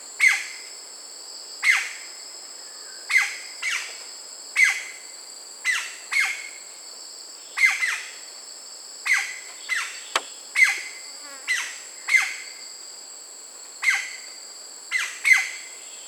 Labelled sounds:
White-bellied Woodpecker (Dryocopus javensis)
- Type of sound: call